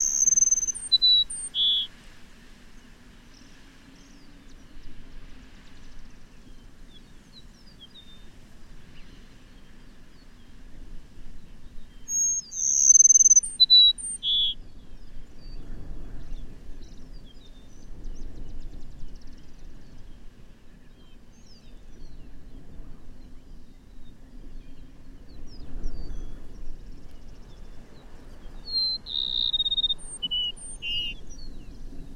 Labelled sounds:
Cassin's Sparrow (Peucaea cassinii)
- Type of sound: song
- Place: General Bravo, Nuevo León, Mexico
- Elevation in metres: 260
- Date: 2017-05-15 12:30